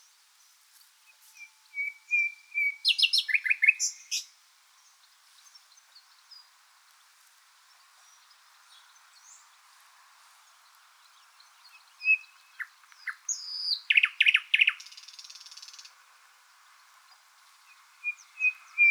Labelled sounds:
Thrush Nightingale (Luscinia luscinia)
- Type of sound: song